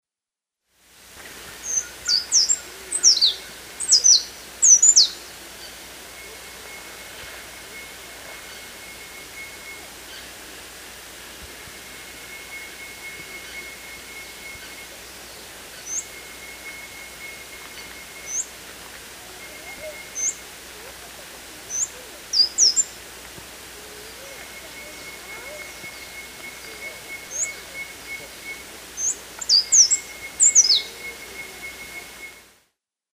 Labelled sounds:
Canary Flyrobin (Devioeca papuana)
- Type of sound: song
- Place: Below Tari Gap, Southern Highlands Province, Papua New Guinea
- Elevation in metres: 2400
- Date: 1993-10-07 07:30